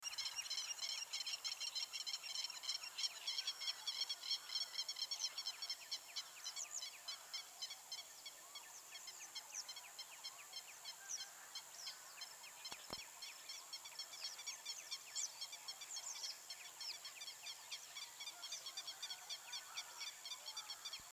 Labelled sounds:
Grey-headed Lapwing (Vanellus cinereus)
- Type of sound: call
- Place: Kiat Ngong wetland, Laos
- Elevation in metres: 150
- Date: 2008-12-20 06:00